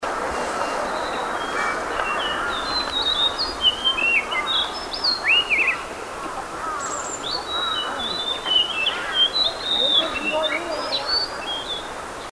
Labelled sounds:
Blue Whistling Thrush (Myophonus caeruleus)
- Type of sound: song
- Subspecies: temminckii
- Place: Jakar, Bumthang, Bhutan
- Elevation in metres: 2600
- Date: 2012-11-15 16:30
- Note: Singing in the grounds of the hotel near dusk